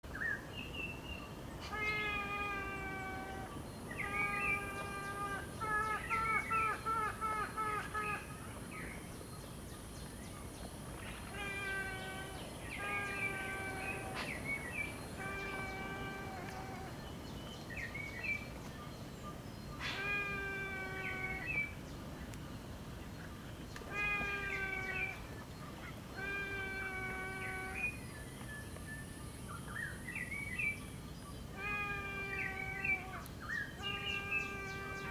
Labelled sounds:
Trumpeter Hornbill (Bycanistes bucinator)
- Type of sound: call
- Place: Dududu (near Emahlathini), Ugu District Municipality, KwaZulu-Natal, South Africa
- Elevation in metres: 240
- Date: 2023-12-21 10:30